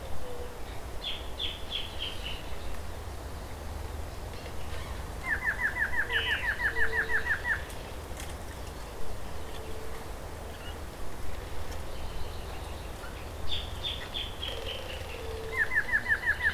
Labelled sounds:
Variable Antshrike (Thamnophilus caerulescens)
- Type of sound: song